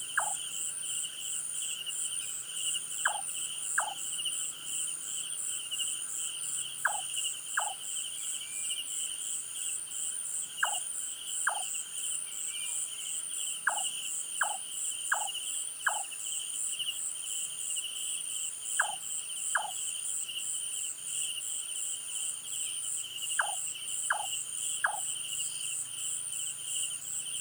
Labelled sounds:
Large-tailed Nightjar (Caprimulgus macrurus)
- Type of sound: song